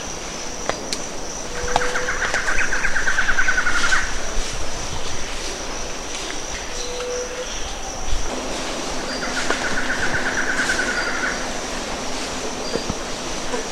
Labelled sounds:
Barred Antshrike (Thamnophilus doliatus)
- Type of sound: call
- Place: Barro Colorado Island, Colon province, Panama
- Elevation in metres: 0